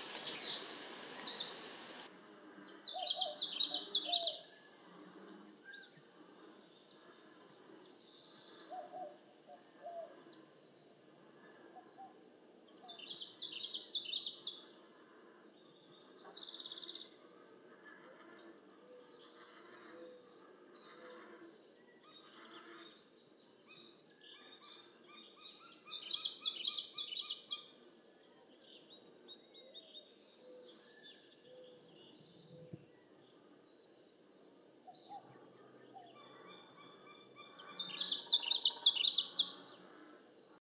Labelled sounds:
Common Yellowthroat (Geothlypis trichas)
- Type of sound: call, song
- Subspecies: chryseola
- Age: adult
- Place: San Bernardino National Wildlife Refuge, Cochise County, Arizona, United States
- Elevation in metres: 1100
- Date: 2022-05-23 09:36
- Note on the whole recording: not seen; a series of rattles from inside a riparian clump; good rattles but moderate overlay of other species most of the time; interval shortened at 1:50 for two songs from the same territory but not necessarily the same bird as was rattling